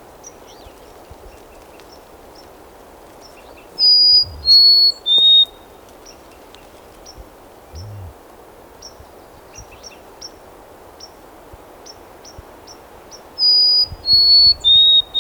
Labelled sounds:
White-throated Sparrow (Zonotrichia albicollis)
- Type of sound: song